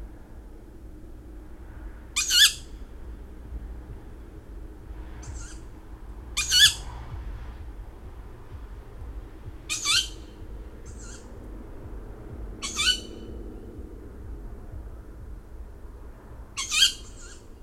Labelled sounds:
Tawny Owl (Strix aluco)
- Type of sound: begging call